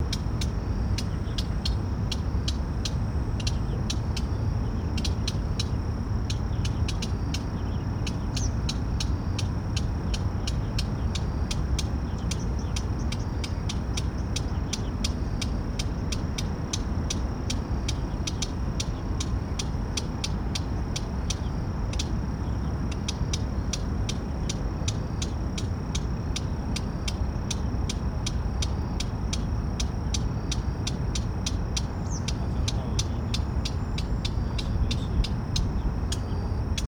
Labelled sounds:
Oriental Reed Warbler (Acrocephalus orientalis)
- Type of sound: call
- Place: Huajiang Wild Duck Nature Park, Taiwan
- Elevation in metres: 0
- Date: 2017-11-18 11:20